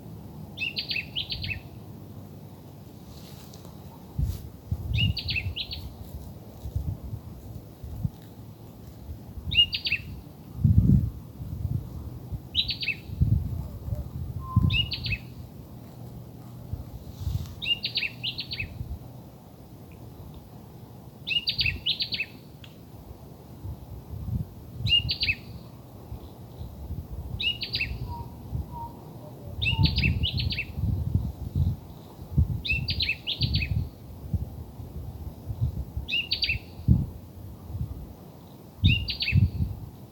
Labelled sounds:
Lemon-bellied Flyrobin (Microeca flavigaster)
- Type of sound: song
- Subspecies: flavigaster
- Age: adult
- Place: Nightcliff, Darwin Municipality, Northern Territory, Australia
- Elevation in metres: 10
- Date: 2021-10-24 15:37
- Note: presumed male, singing from top of mangrove tree on seaward side of mangroves